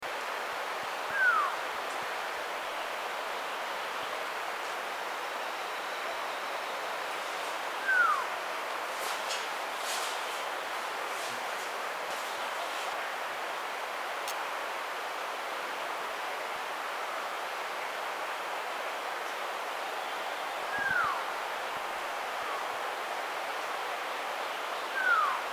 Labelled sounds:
Bar-tailed Trogon (Apaloderma vittatum)
- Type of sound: song
- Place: Vicongwa Camp area, Udzungwa NP, Iringa Region, Tanzania
- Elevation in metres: 1360
- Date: 2017-10-07 17:24